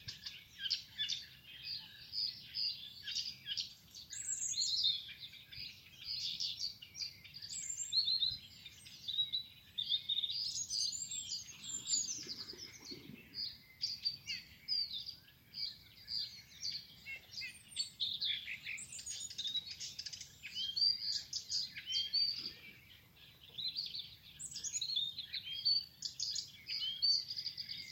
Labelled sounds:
Blyth's Reed Warbler (Acrocephalus dumetorum)
- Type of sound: song